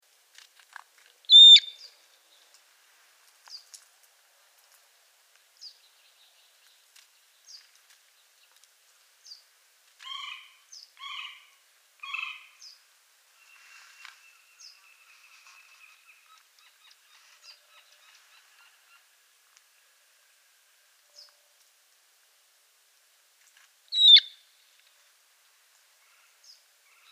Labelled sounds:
Northern Beardless Tyrannulet (Camptostoma imberbe)
- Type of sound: call
- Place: San Bernardino National Wildlife Refuge, Cochise County, Arizona, United States
- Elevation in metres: 1100
- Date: 2021-03-07 07:43